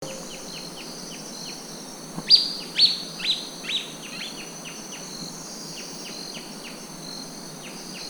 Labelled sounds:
Olivaceous Woodcreeper (Sittasomus griseicapillus)
- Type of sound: song
- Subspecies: olivaceus
- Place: Porto Seguro, Bahia, Brazil
- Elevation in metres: 80
- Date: 2016-05-01 07:00